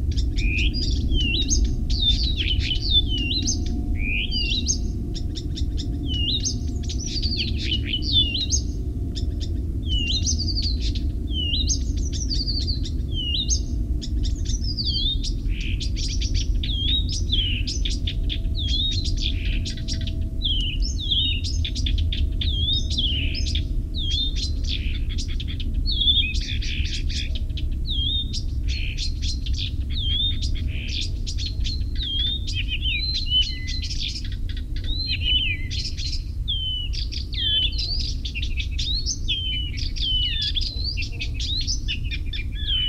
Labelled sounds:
Blyth's Reed Warbler (Acrocephalus dumetorum)